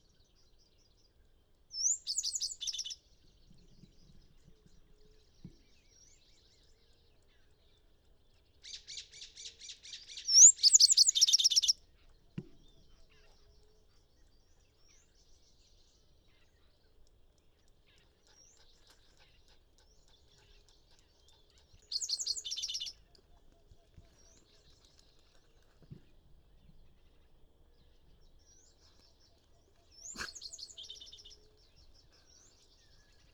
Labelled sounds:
Oaxaca Sparrow (Aimophila notosticta)
- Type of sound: song
- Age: adult
- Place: San Augustin Etla, camino al bosque, Mexico
- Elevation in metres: 1900
- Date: 2020-08-18 07:30